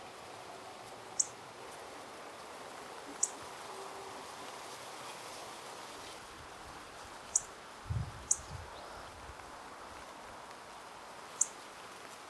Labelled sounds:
Blue-black Grassquit (Volatinia jacarina)
- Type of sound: call
- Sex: male
- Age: adult
- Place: Parque Estadual Altamiro de Moura Pacheco, Goianápolis, Goiás, Brazil
- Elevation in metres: 800
- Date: 2022-08-13 9:47